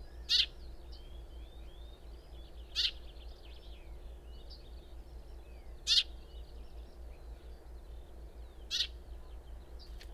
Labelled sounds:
Eurasian Tree Sparrow (Passer montanus)
- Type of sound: call